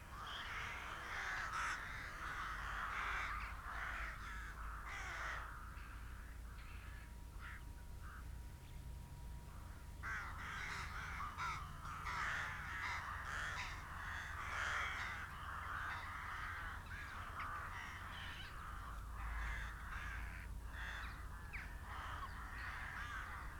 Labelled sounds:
Rook (Corvus frugilegus)